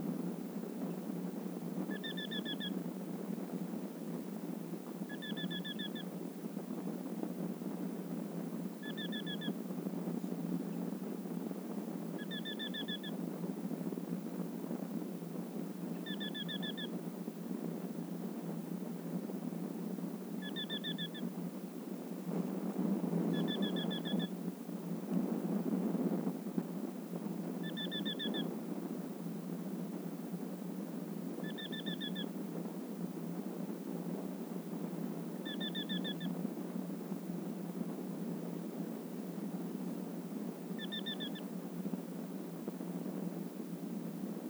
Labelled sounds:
Paramo Tapaculo (Scytalopus opacus)
- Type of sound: call